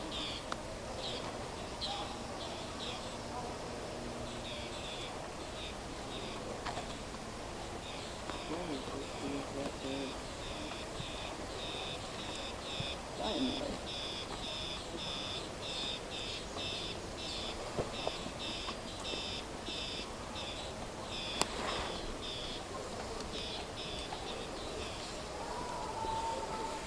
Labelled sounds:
Steere's Liocichla (Liocichla steerii)
- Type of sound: alarm call
- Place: Taiwan, Nantou County, Taiwan Province
- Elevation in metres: 1100
- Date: 2020-02-12 08:00